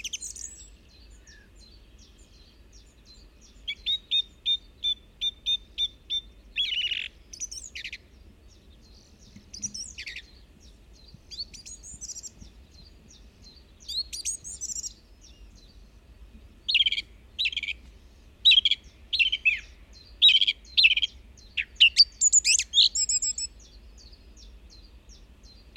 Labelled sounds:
Song Thrush (Turdus philomelos)
- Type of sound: song